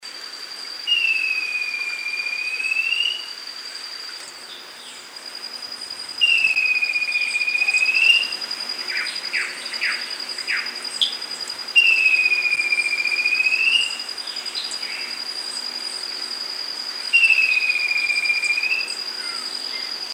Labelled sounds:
Rufous-capped Antthrush (Formicarius colma)
- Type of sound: song
- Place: Ubatuba, SP. Corcovado, Brazil
- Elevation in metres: 20
- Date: 1994-11-26 07:15